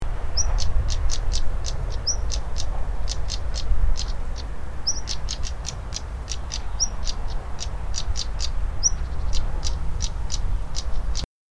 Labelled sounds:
European Stonechat (Saxicola rubicola)
- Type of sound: alarm call
- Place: Gerolsheim, Rheinland-Pfalz, Germany
- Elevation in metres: 120
- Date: 2011-07-03 8:15